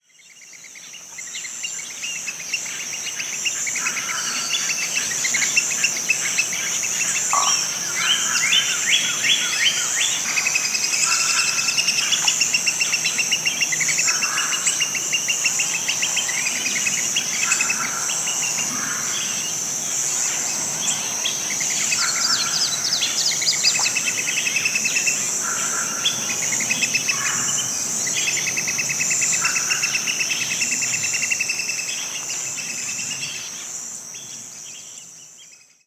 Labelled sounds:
Black-bellied Whistling Duck (Dendrocygna autumnalis)
- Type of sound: call
- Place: Savannah, Chatham County, Georgia, United States
- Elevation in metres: 10
- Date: 2019-06-08 07:30
- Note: A wetland area in a maritime forest next to a tidal river attracts over 150 species during the course of the year. Black-bellied Whistling-Ducks have slowly become more common. Hearing their vocalizations is still a rarity for many